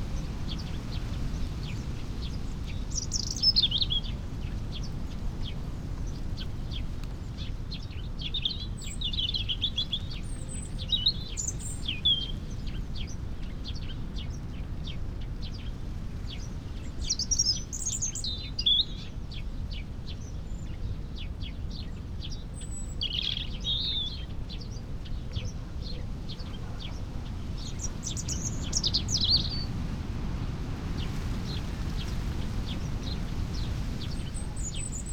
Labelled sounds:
European Robin (Erithacus rubecula)
- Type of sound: song